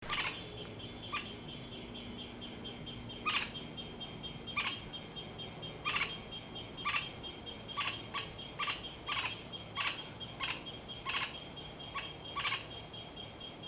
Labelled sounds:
Crimson-crested Woodpecker (Campephilus melanoleucos)
- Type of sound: song
- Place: Ebéjico, Antioquia, Colombia
- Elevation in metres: 600
- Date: 2023-06-18 08:09